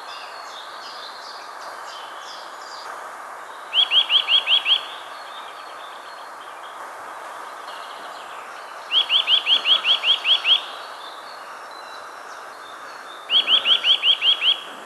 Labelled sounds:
Eurasian Nuthatch (Sitta europaea)
- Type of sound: song